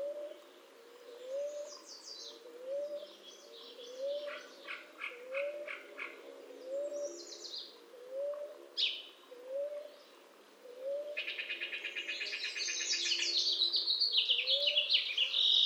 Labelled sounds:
Common Ground Dove (Columbina passerina)
- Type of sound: song